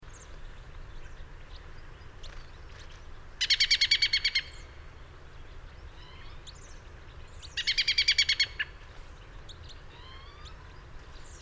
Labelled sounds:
Red Crossbill (Loxia curvirostra)
- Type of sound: call
- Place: Burgoyne Bay Park, Saltspring Island, BC, Canada
- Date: 2013-02-09 10:19
- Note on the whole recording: in flight and perched